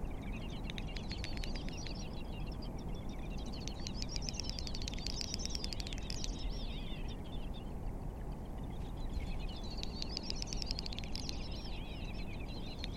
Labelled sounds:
Great Snipe (Gallinago media)